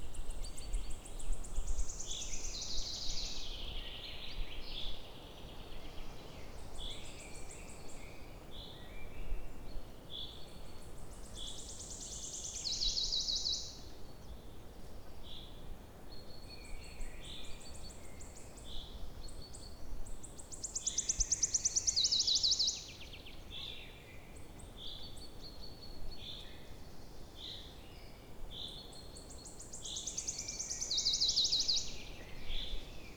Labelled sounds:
Wood Warbler (Phylloscopus sibilatrix)